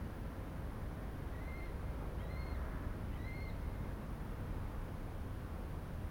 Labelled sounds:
Little Grebe (Tachybaptus ruficollis)
- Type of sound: nocturnal flight call
- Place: Bodegraven, Bodegraven-Reeuwijk, Zuid-Holland, Netherlands
- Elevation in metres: 0
- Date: 2020-05-07 23:13